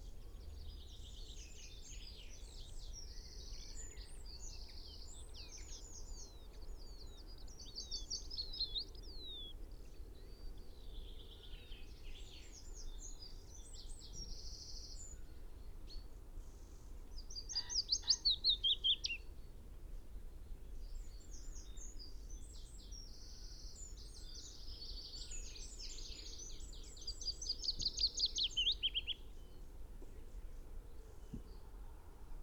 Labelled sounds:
Willow Warbler (Phylloscopus trochilus)
- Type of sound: song